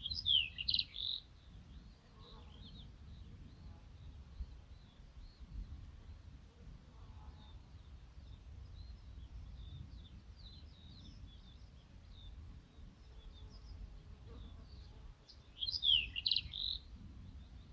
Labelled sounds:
Black-headed Bunting (Emberiza melanocephala)
- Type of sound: song